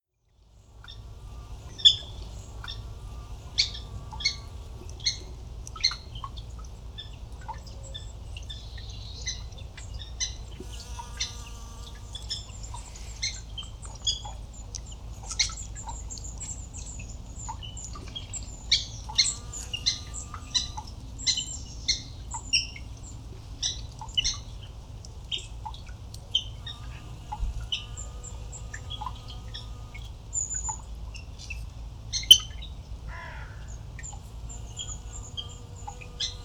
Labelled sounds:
Water Rail (Rallus aquaticus)
- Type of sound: call
- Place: Corigliano Calabro, Province of Cosenza, Calabria, Italy
- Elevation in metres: 0
- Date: 2022-01-16 12:03